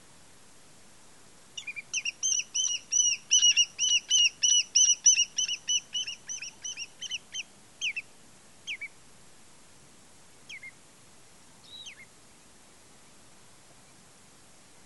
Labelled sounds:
Common Redshank (Tringa totanus)
- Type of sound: nocturnal flight call
- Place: Ballycotton, County Cork, Ireland
- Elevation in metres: 0
- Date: 2022-08-09 02:00